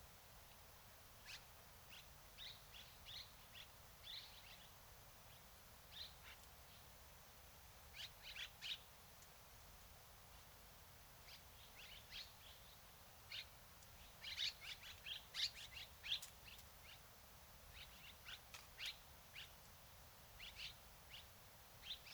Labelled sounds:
Red-rumped Swallow (Cecropis daurica)
- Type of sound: flight call